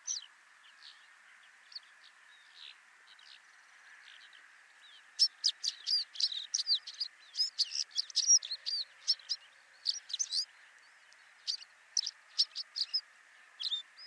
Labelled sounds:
Rufous-necked Snowfinch (Pyrgilauda ruficollis)
- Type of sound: song